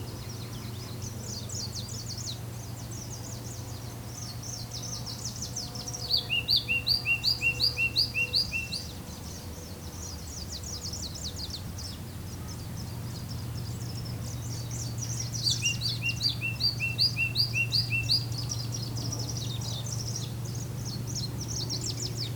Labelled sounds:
Great Tit (Parus major)
- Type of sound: song